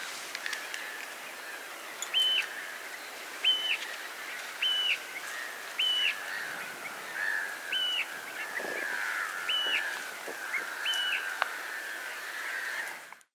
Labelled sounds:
Tschudi's Nightjar (Systellura decussata)